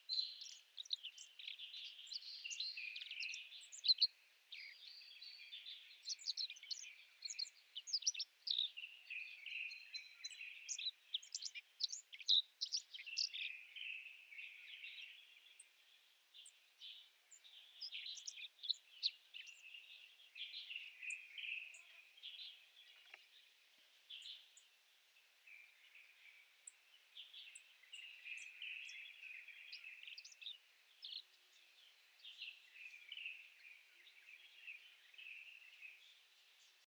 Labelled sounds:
Black-faced Bunting (Emberiza spodocephala)
- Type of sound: subsong